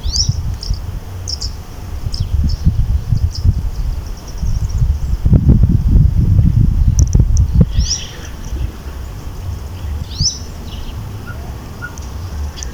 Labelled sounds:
Pygmy Sunbird (Hedydipna platura)